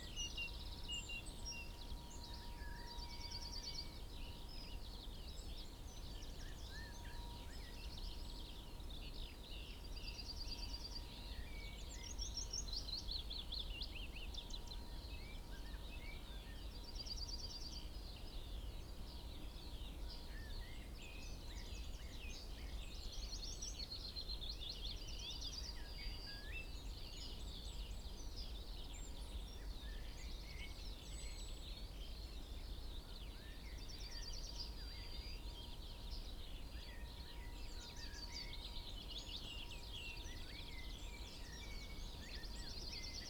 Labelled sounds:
Willow Warbler (Phylloscopus trochilus)
- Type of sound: song